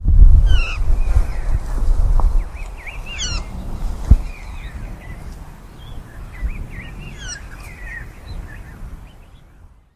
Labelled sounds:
Tibetan Babax (Pterorhinus koslowi)
- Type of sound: call
- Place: Kanda Shan Pass, Qinghai, China
- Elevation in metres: 4300
- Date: 2013-06-19 11:00